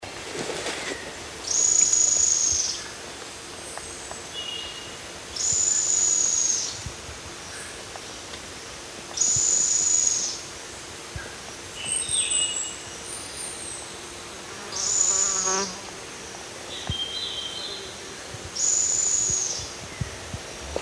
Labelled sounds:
Spotted Barbtail (Premnoplex brunnescens)
- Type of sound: song
- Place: Napo: Napo Galeras, Ecuador
- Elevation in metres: 1175
- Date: 2005-04-04 17:20